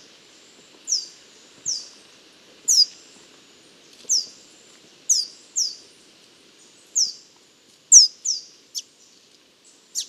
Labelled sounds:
Black-and-yellow Tanager (Chrysothlypis chrysomelas)
- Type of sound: call